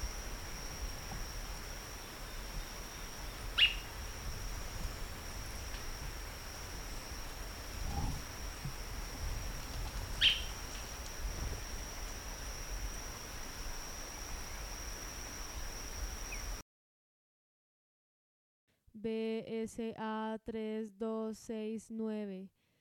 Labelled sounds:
Black-headed Antbird (Percnostola rufifrons)